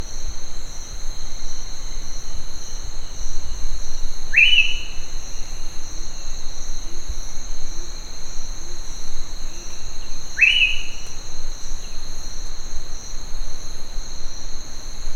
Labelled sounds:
Tagula Honeyeater (Microptilotis vicina)
- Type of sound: call
- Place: Base of Mt Riu, Sudest Island, Milne Bay Province, Papua New Guinea
- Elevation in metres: 220
- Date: 2012-11-12 09:30